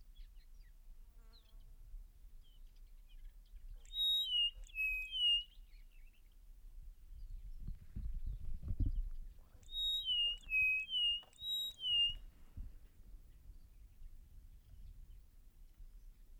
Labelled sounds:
Rosy-patched Bushshrike (Telophorus cruentus)